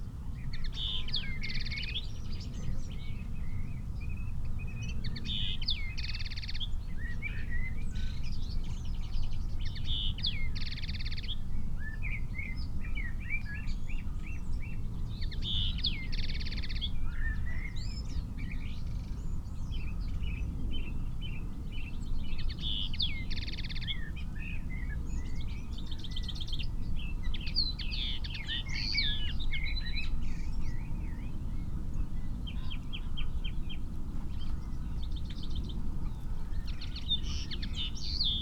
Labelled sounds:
Song Thrush (Turdus philomelos)
- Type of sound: song